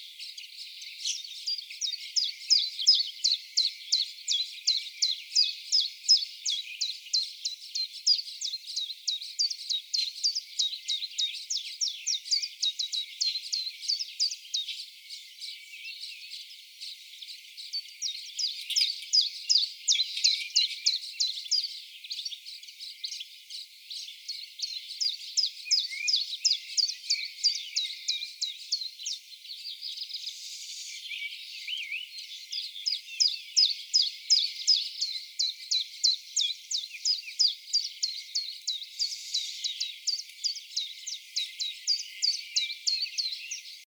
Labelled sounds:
Common Chiffchaff (Phylloscopus collybita)
- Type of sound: song